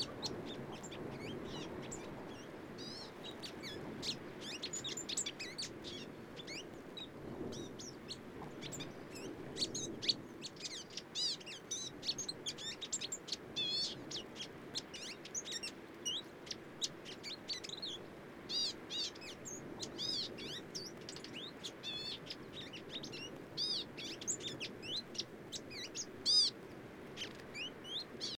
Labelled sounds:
Nile Valley Sunbird (Hedydipna metallica)
- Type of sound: song